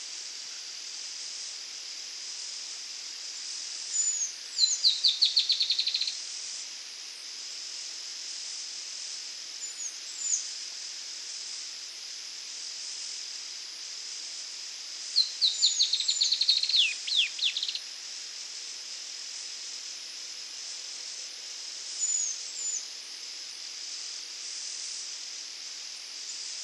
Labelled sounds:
Half-collared Sparrow (Arremon semitorquatus)
- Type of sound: subsong
- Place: Cimento Rio Branco, Rio Branco do Sul, Paraná, Brazil
- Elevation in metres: 1020
- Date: 1995-02-17 8:18
- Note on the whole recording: DCB 063-8f